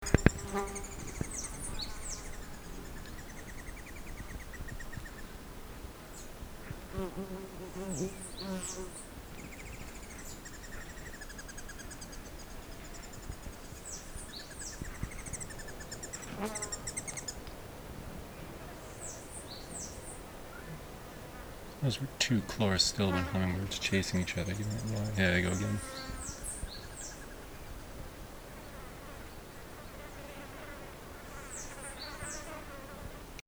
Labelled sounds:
Chiribiquete Emerald (Chlorostilbon olivaresi)
- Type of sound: call
- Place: Tepui, Puerto Santander, Amazonas, Colombia
- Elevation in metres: 300
- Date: 2019-08-18 11:40